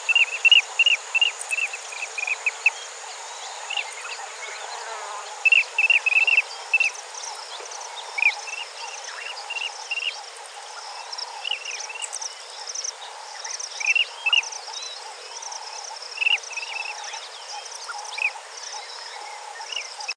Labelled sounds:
Olive Bee-eater (Merops superciliosus)
- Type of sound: flight call